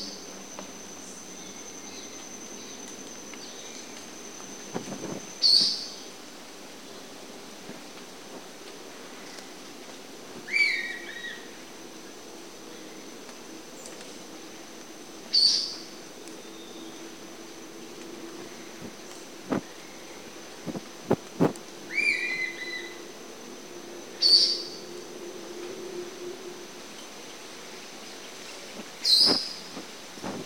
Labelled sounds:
Plain-brown Woodcreeper (Dendrocincla fuliginosa)
- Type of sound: call